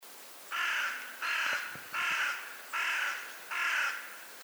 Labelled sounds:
Carrion Crow (Corvus corone)
- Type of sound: call
- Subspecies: corone
- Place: Wallington Hall, Northumberland, United Kingdom
- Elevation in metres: 155
- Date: 2010-12-25 08:00